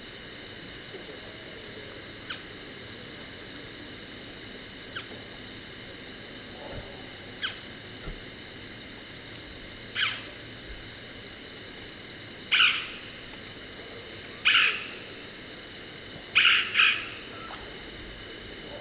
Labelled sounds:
Australian Owlet-nightjar (Aegotheles cristatus)
- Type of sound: call
- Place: Kanangra, New South Wales, Australia
- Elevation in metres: 1300
- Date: 2013-06-12 21:30
- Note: Starts with softer, shorter notes